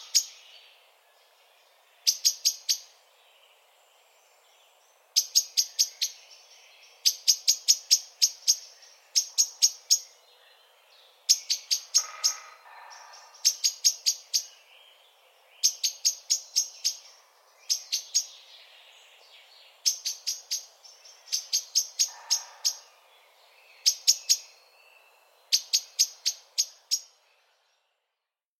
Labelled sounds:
Common Blackbird (Turdus merula)
- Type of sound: call